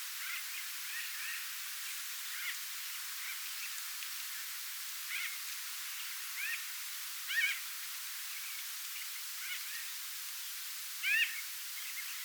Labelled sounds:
Pinyon Jay (Gymnorhinus cyanocephalus)
- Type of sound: call